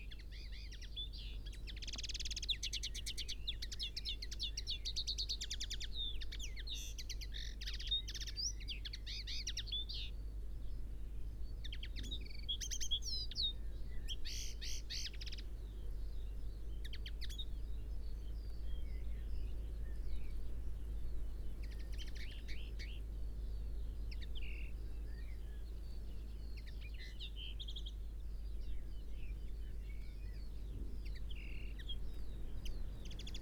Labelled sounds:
Common Linnet (Linaria cannabina)
- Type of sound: song
- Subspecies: cannabina
- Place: Ryedale District (near West Lutton), North Yorkshire, England, United Kingdom
- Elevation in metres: 90
- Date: 2022-04-18 09:07